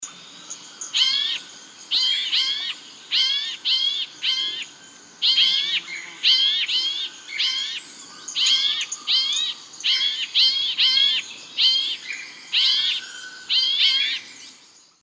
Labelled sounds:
Golden-winged Cacique (Cacicus chrysopterus)
- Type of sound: call
- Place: Serra do Mar State Park. Santa Virgínia, Brazil
- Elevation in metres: 900
- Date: 2001-10-26 09:59
- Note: Rio Ipiranga trail. Montane forest. Two birds